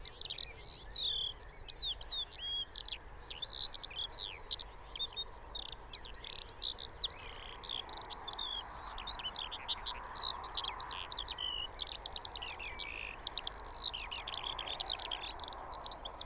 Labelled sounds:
Eurasian Skylark (Alauda arvensis)
- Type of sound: song